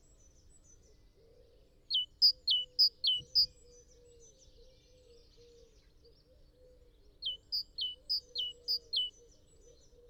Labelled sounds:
Great Tit (Parus major)